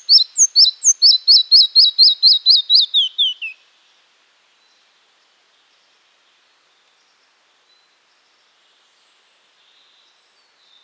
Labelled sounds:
Red-breasted Flycatcher (Ficedula parva)